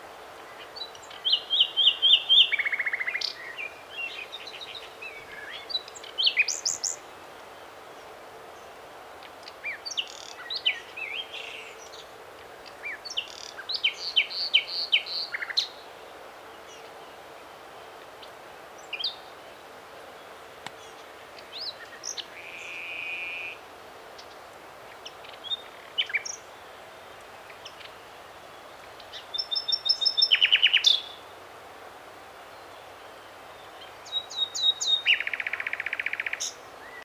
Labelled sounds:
Common Nightingale (Luscinia megarhynchos)
- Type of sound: song